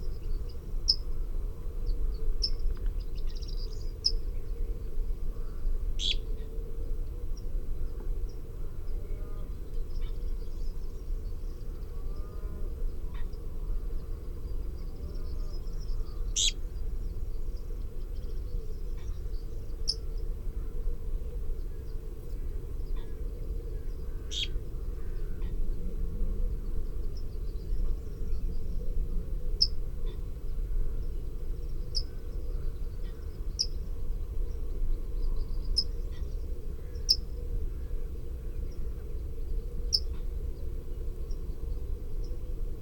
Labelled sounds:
Corn Bunting (Emberiza calandra)
- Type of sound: call
- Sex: male
- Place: Ryedale District (near West Lutton), North Yorkshire, England, United Kingdom
- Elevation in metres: 120
- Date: 2008-07-22 06:10
- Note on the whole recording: Corn bunting calls ... not filtered ... parabolic